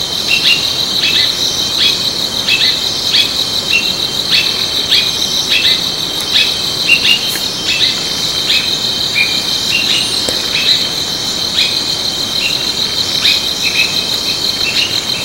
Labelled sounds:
Ashy Bulbul (Hemixos flavala)
- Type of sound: call
- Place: Manmao, Arunachal Pradesh, India
- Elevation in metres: 550
- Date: 2013-10-19 09:30